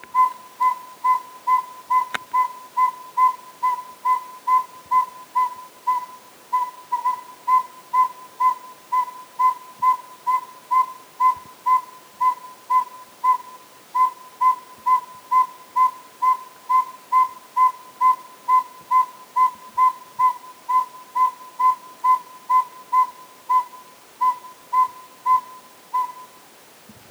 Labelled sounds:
Northern Saw-whet Owl (Aegolius acadicus)
- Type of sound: song
- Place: Santa Catarina Ixtepeji, Oaxaca, Mexico
- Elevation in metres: 3000
- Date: 2016-08-12 20:30
- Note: Recording unmodified; pine/fir forest; bird ca. 10 m above ground in tall pine